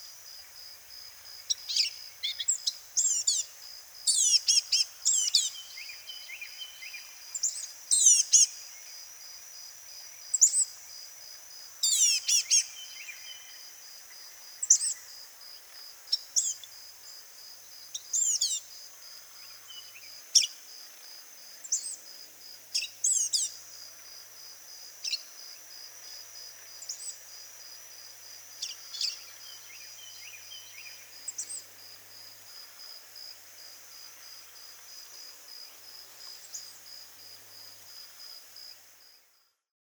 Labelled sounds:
Blue-grey Gnatcatcher (Polioptila caerulea)
- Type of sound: song